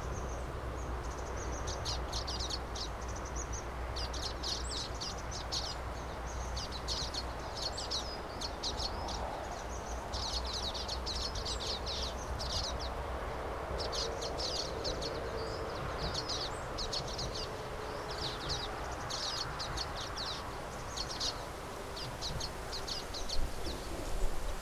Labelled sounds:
Common Waxbill (Estrilda astrild)
- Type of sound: call